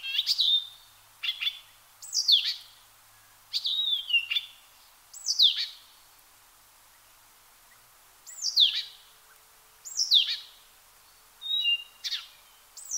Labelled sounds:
Blyth's Reed Warbler (Acrocephalus dumetorum)